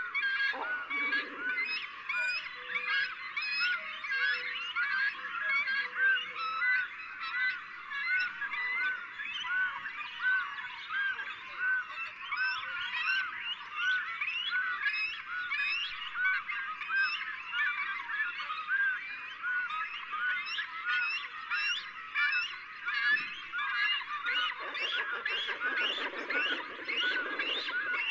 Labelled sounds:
Great Cormorant (Phalacrocorax carbo)